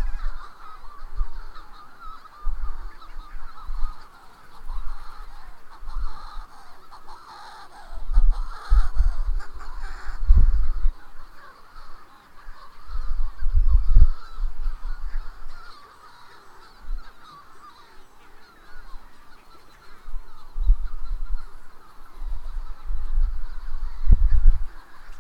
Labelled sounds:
Manx Shearwater (Puffinus puffinus)